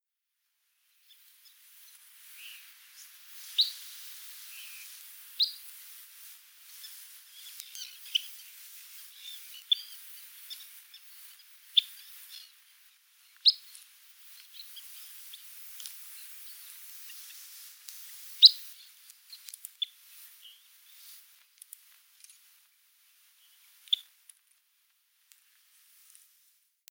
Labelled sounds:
Wilson's Plover (Charadrius wilsonia)
- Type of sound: alarm call
- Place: Willemstad, Santa Maria, Curaçao, Netherlands
- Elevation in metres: 10
- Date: 2019-05-16 06:10